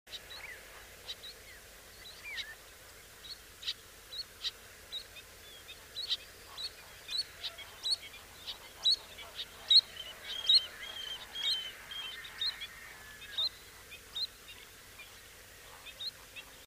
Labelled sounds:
Little Tern (Sternula albifrons)
- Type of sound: begging call, flight call
- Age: juvenile
- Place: salinas de bonanza, sanlúcar de barrameda, cádiz, andalucía, Spain
- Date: 2016-08-07